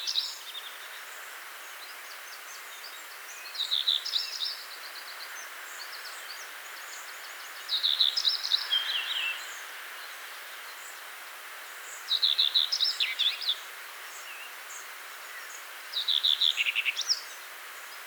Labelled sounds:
Common Whitethroat (Curruca communis)